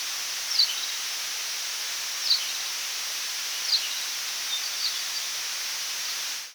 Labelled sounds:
Tawny Pipit (Anthus campestris)
- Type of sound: song
- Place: Rougon, Alpes-de-Haute-Provence, Provence-Alpes-Côte d'Azur, France
- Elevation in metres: 1200
- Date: 2019-07-11 07:30